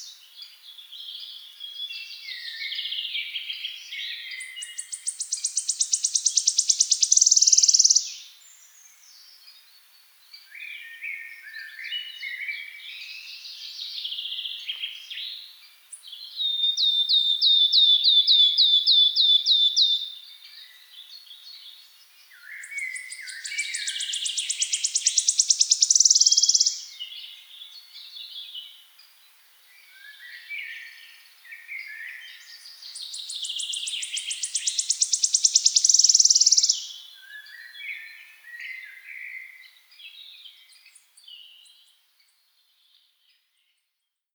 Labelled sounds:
Wood Warbler (Phylloscopus sibilatrix)